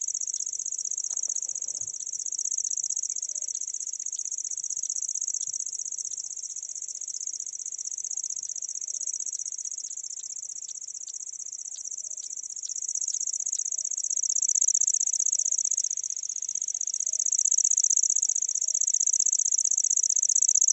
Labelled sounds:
Lanceolated Warbler (Locustella lanceolata)
- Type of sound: song